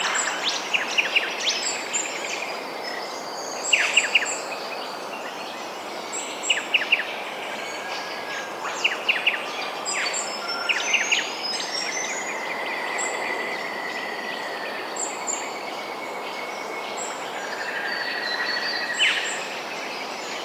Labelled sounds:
Striated Pardalote (Pardalotus striatus)
- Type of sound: song
- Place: Maroochy Wetlands, Bli Bli, Queensland, Australia
- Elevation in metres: 10
- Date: 2015-07-07 07:34